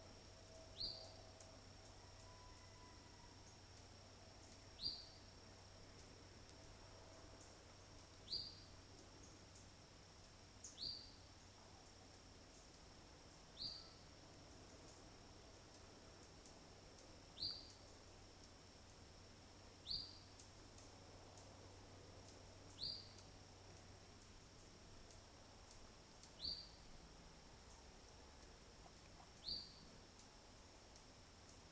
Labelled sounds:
La Sagra's Flycatcher (Myiarchus sagrae)
- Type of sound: call
- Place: W side of Palpite, N of Playa Larga, Zapata, Cuba
- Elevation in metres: 3
- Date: 2010-12-07 09:31